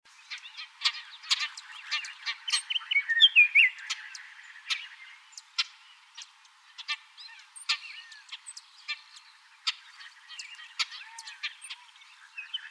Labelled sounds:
Scott's Oriole (Icterus parisorum)
- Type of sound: call, song
- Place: Portal, Arizona, United States
- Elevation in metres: 1400
- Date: 2011-05-10 09:05